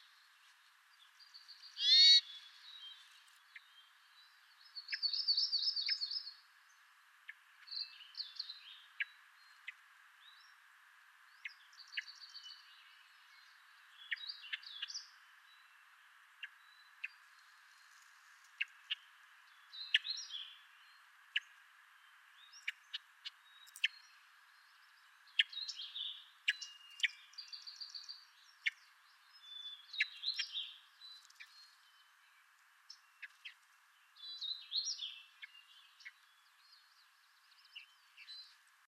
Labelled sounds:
Hermit Thrush (Catharus guttatus)